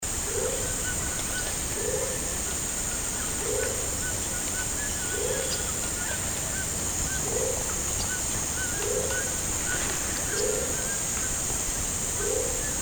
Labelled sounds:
White-throated Toucan (Ramphastos tucanus)
- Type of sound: song
- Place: Puerto Lopez, Rio Humea (meta), Colombia
- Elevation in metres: 170
- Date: 2013-03-13 02:30